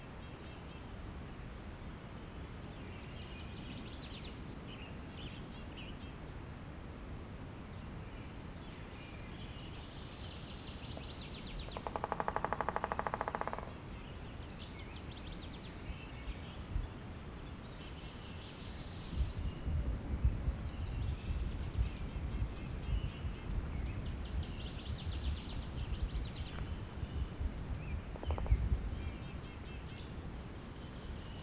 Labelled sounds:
American Three-toed Woodpecker (Picoides dorsalis)
- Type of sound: drumming